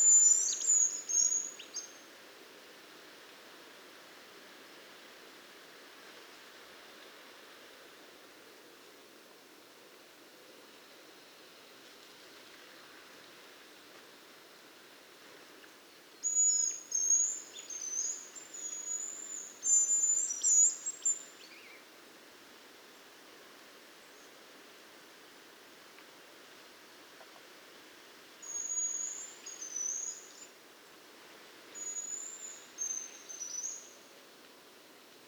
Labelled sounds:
Hazel Grouse (Tetrastes bonasia)